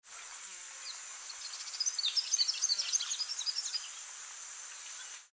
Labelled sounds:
Olive-bellied Sunbird (Cinnyris chloropygius)
- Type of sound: song
- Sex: male
- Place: Queen Elizabeth National Park, Kasese, Western Region, Uganda
- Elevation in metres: 950
- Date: 2015-03-02 16:13
- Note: Same individual as in XC253024. Habitat: dry woodland, stream